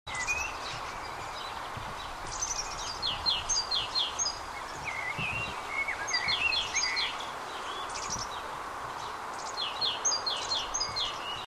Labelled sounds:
Great Tit (Parus major)
- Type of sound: song
- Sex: male
- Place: universidad pablo olavide, sevilla, andalucía, Spain
- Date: 2015-05-13
- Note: Este campus universitario cuenta con un pequeño bosque de pinos y algunos otros árboles aislados, un herbazal abierto y dos lagunitas temporales